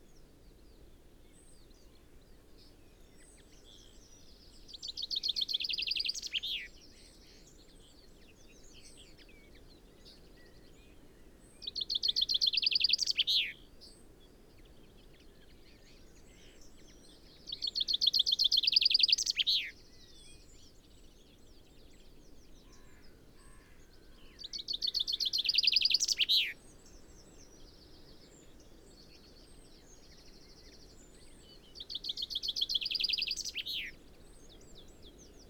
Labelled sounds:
Common Chaffinch (Fringilla coelebs)
- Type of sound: song